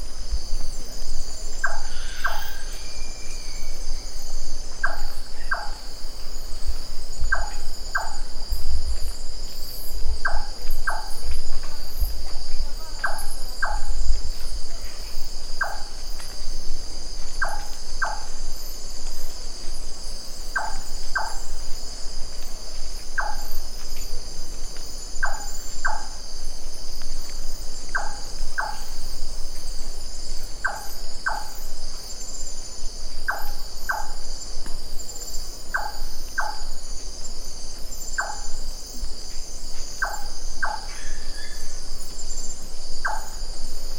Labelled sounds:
Large-tailed Nightjar (Caprimulgus macrurus)
- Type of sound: call